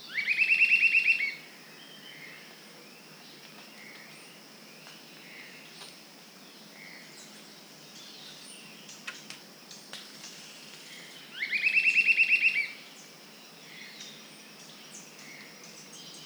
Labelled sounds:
Grey-hooded Attila (Attila rufus)
- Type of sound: alarm call